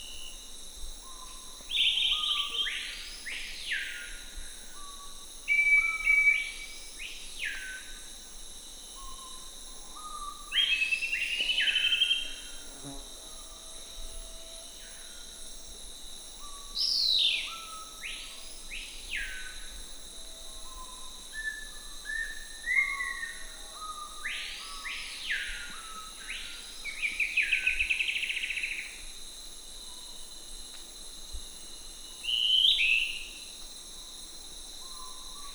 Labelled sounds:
Lawrence's Thrush (Turdus lawrencii)
- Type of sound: song